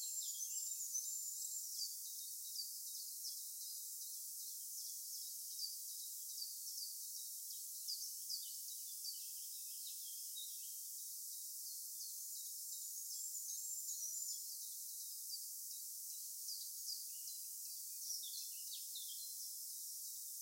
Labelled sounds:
Goldcrest (Regulus regulus)
- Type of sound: song